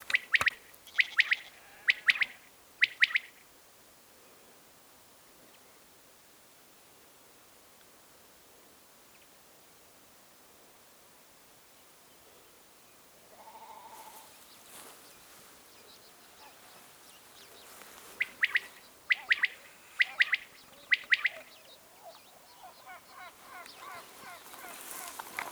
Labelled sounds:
Common Quail (Coturnix coturnix)
- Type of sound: song
- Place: North Ronaldsay Orkney Ferry Terminal (near Hollandstoun), Orkney, Scotland, United Kingdom
- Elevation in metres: 10
- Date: 2021-08-01